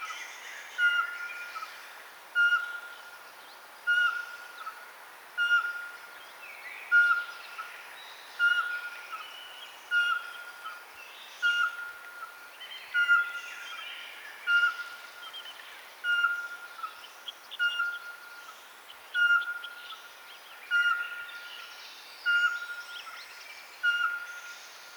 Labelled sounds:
Eurasian Pygmy Owl (Glaucidium passerinum)
- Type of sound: song